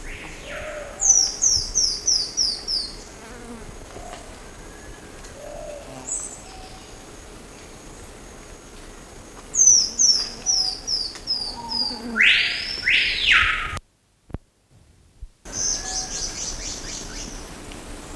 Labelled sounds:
White-eyed Stipplethroat (Epinecrophylla leucophthalma)
- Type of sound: call
- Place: Noel Kempff Mercado National Park, El Ecanto, Bolivia
- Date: 2002-11-27 07:30
- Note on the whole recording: series of calls pre and post playback. Habitat: Evergreen lowland forest, Terra firme forest. Ref: NKM12A240